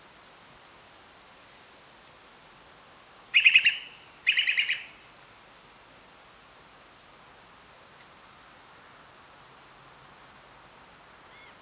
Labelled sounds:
Iberian Green Woodpecker (Picus sharpei)
- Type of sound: call, flight call
- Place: Conceição de Tavira, Tavira, Faro, Portugal
- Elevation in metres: 70
- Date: 2019-10-02 18:53